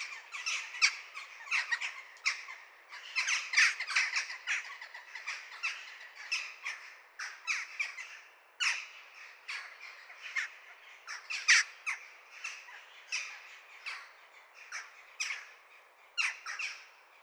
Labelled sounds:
Western Jackdaw (Coloeus monedula)
- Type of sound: call